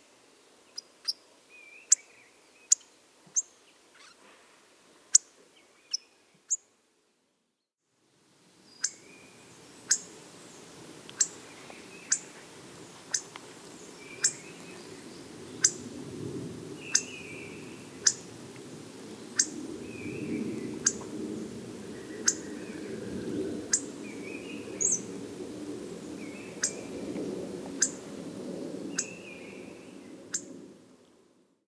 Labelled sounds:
Hawfinch (Coccothraustes coccothraustes)
- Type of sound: call